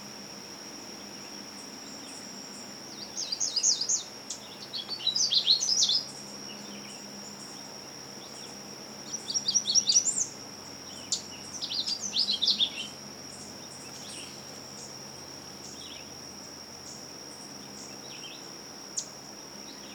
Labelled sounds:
Canada Warbler (Cardellina canadensis)